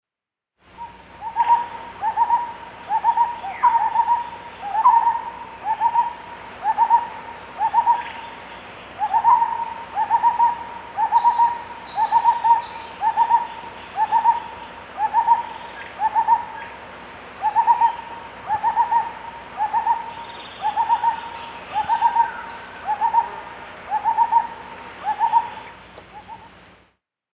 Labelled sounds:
Lineated Barbet (Psilopogon lineatus)
- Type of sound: call, song
- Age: adult
- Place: Chitwan National Park, Nepal
- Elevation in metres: 200
- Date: 1990-03-21 07:45